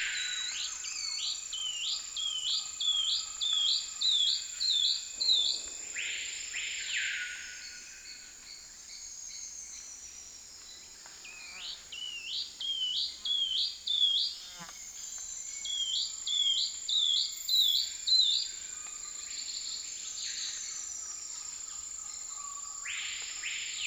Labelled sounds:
Long-winged Antwren (Myrmotherula longipennis)